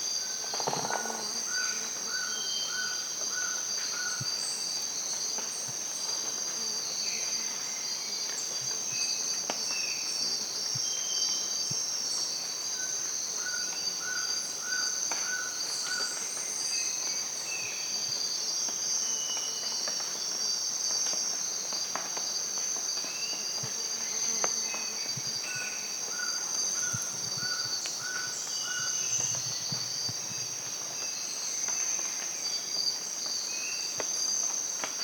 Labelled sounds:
Guayaquil Woodpecker (Campephilus gayaquilensis)